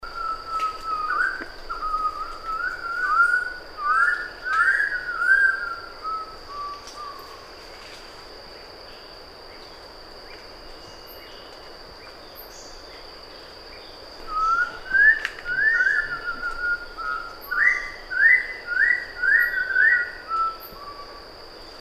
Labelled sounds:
Hooded Pitohui (Pitohui dichrous)
- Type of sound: song
- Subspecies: dichrous
- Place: Arfak Mountain Trek, Ciraubri camp, Irian Jaya Barat, Indonesia
- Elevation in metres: 1600
- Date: 2009-07-18 10:00